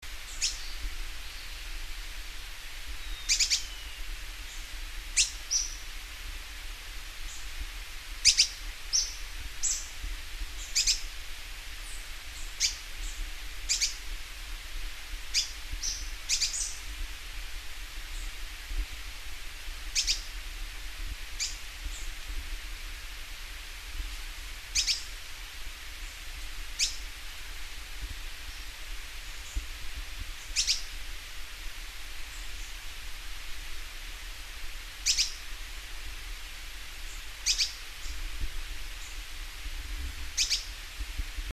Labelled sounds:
White-throated Spadebill (Platyrinchus mystaceus)
- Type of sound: call
- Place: RPPN Prima Luna, Nova Trento, Santa Catarina, Brazil
- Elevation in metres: 530
- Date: 2010-03-25 07:00